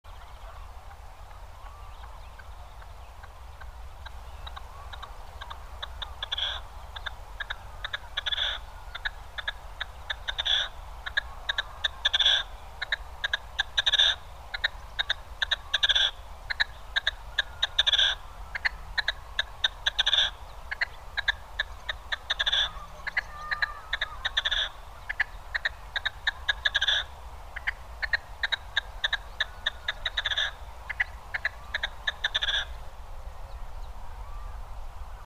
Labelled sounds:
Red-legged Partridge (Alectoris rufa)
- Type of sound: song
- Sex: male
- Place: espartinas, sevilla, andalucía, Spain
- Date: 2017-02-26
- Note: Grabada en un olivar avandonado cerca de otro que sí se laborea